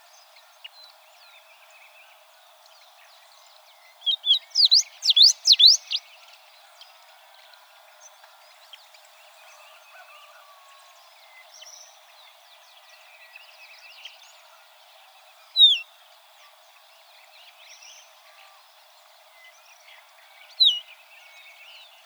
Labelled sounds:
Tropeiro Seedeater (Sporophila beltoni)
- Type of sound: song